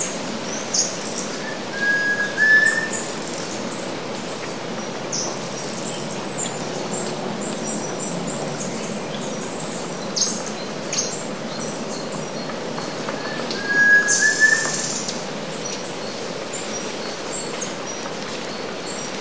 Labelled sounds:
Chestnut-crowned Antpitta (Grallaria ruficapilla)
- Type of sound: song